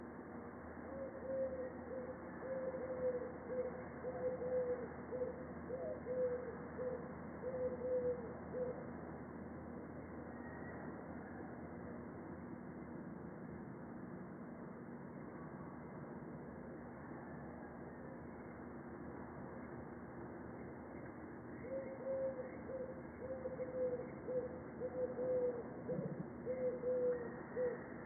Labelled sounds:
Eurasian Collared Dove (Streptopelia decaocto)
- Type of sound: song
- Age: adult
- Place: Privanzas Los Mochis Ahome, Sinaloa, Mexico
- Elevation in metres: 10
- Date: 2020-06-20 06:30